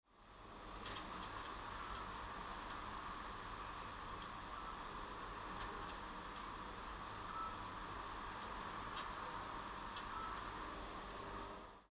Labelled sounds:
Eurasian Scops Owl (Otus scops)
- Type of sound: song
- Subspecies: mallorcae
- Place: Premià de Mar, Spain
- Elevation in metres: 0
- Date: 2022-04-27 03:00